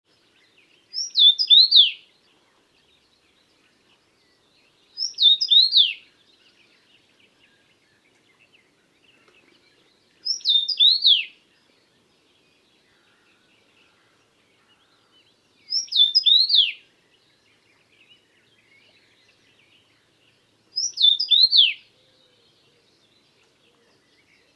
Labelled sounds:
Common Rosefinch (Carpodacus erythrinus)
- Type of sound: song
- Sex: male
- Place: Kråks skjutfält, Karlsborg, Västergötland, Sweden
- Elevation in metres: 100
- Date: 2013-06-09 05:01